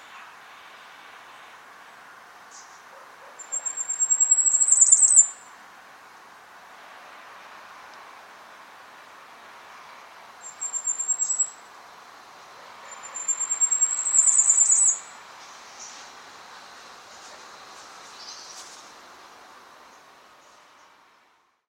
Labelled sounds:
Common Firecrest (Regulus ignicapilla)